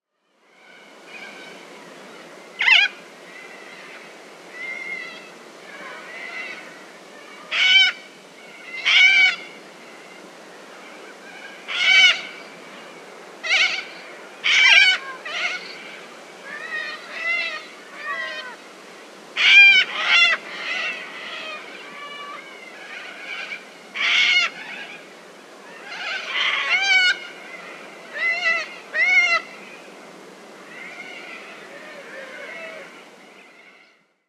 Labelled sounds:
Western Corella (Cacatua pastinator)
- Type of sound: call
- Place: Miling, Western Australia, Australia
- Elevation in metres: 260
- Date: 2017-08-02 08:30